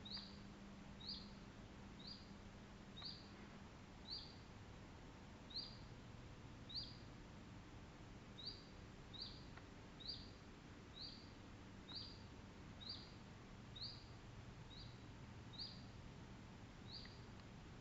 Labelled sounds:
Common Chiffchaff (Phylloscopus collybita)
- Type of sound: call